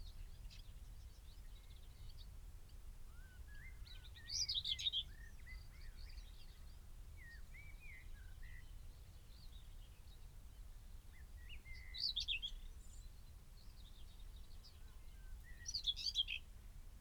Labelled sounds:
Common Whitethroat (Curruca communis)
- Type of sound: song